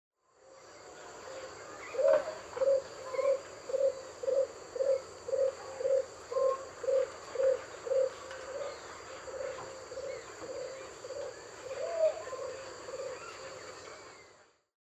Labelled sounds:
Scarlet-crowned Barbet (Capito aurovirens)
- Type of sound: song
- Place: El Vaticano wetland, Caquetá, Colombia
- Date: 2021-11-18 07:00